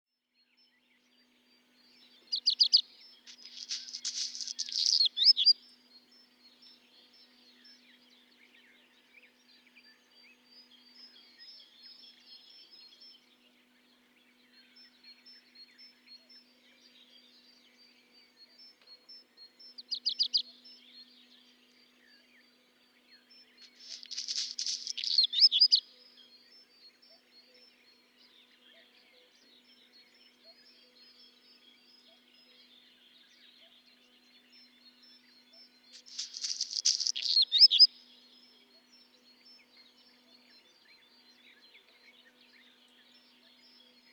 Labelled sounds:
Black Redstart (Phoenicurus ochruros)
- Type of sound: song
- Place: Undenäs, Karlsborg Västra Götalands län, Sweden
- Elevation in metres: 110
- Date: 2016-05-28 04:10